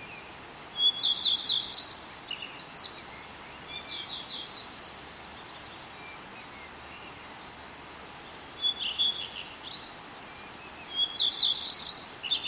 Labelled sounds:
Common Redstart (Phoenicurus phoenicurus)
- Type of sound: duo of 2 males near in the same site